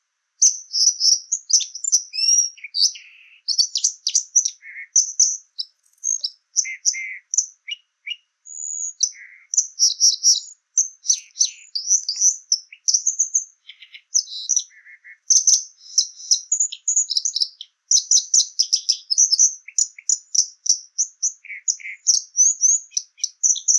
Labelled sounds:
White-throated Dipper (Cinclus cinclus)
- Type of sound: call, flight call, song
- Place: Menétrux-en-Joux, Jura, Bourgogne-Franche-Comté, France
- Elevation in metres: 650
- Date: 2022-01-29 17:00